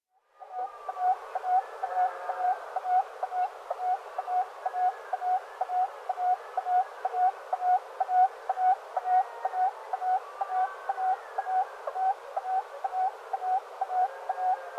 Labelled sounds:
Grey-breasted Seedsnipe (Thinocorus orbignyianus)